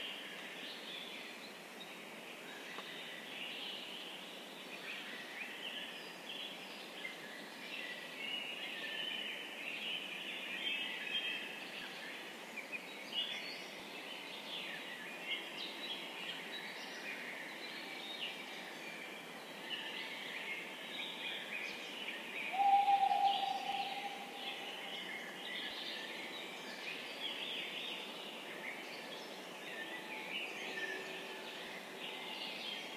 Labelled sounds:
Tawny Owl (Strix aluco)
- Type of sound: song